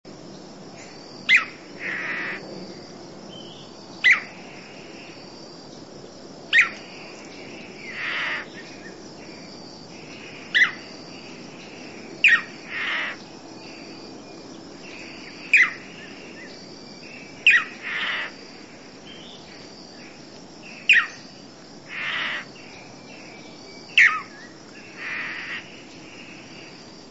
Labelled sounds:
Blue Manakin (Chiroxiphia caudata)
- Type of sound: call
- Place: Boraceia Biological Station, SP state, Brazil
- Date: 1993-08-05
- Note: Calls of two types. Scores are for rich downward notes